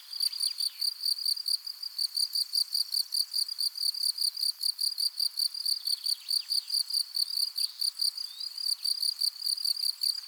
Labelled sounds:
Field Cricket (Gryllus campestris)
- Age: adult
- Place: Montado, Avis, Portalegre, Portugal
- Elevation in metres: 190
- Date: 2024-04-13 11:30
- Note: Editing: High-pass filter. Some hand cleaning in low frequencies